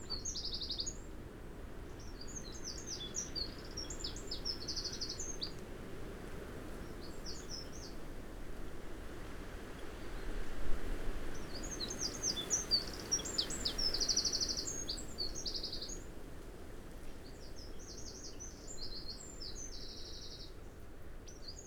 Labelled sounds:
Eurasian Wren (Troglodytes troglodytes)
- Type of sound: song
- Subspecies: troglodytes
- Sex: male
- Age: adult
- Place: Ryedale District (near West Lutton), North Yorkshire, England, United Kingdom
- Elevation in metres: 100
- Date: 2020-10-25 07:23
- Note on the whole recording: Wren song ... dpa 4060s in parabolic to MixPre 3 ... not edited ... background noise